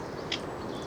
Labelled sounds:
Eurasian Reed Warbler (Acrocephalus scirpaceus)
- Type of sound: call
- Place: Lège-Cap-Ferret, Gironde, Nouvelle-Aquitaine, France
- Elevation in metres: 10
- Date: 2019-10-22 09:00